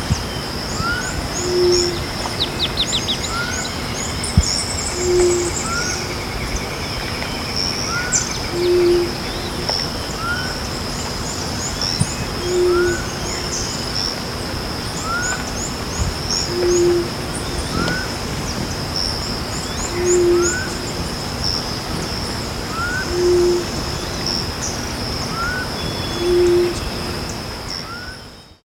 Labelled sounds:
White-faced Nunbird (Hapaloptila castanea)
- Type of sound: song